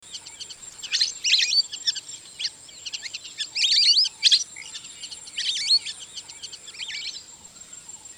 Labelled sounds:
Lesser Whistling Duck (Dendrocygna javanica)
- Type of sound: call
- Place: Debarawewa, Sri Lanka
- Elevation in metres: 20
- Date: 2014-04-01 17:20
- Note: natural vocalization; calls from a pair of birds flying over a large marshy lake